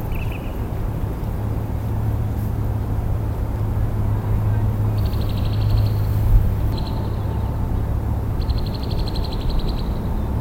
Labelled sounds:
Northern Mockingbird (Mimus polyglottos)
- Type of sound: song